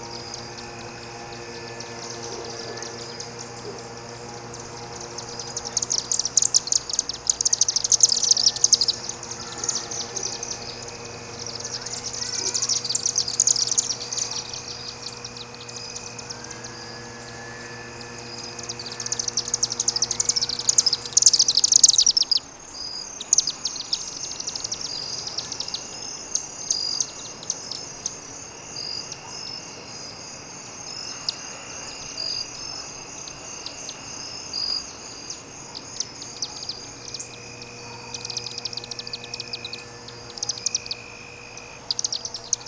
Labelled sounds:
Chimney Swift (Chaetura pelagica)
- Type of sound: call